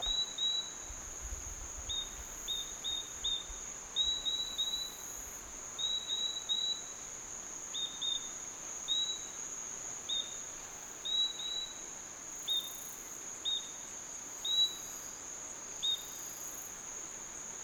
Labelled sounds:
Purple-throated Euphonia (Euphonia chlorotica)
- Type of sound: call, duet, song, subsong
- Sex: female, male
- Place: Guarayos, Departamento de Santa Cruz, Bolivia
- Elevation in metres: 260
- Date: 2021-05-03 10:44
- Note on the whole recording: natural song in canopy